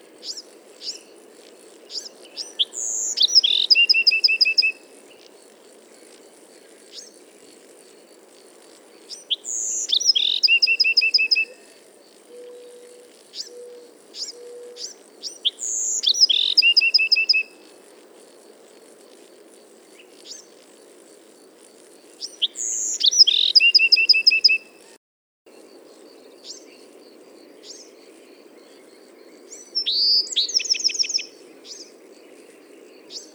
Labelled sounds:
Bewick's Wren (Thryomanes bewickii)